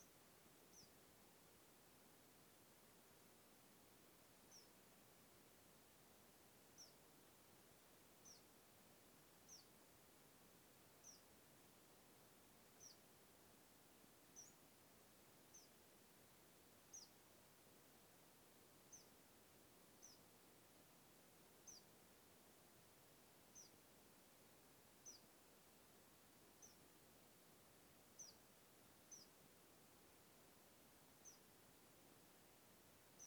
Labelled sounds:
Yellow-browed Warbler (Phylloscopus inornatus)
- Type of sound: call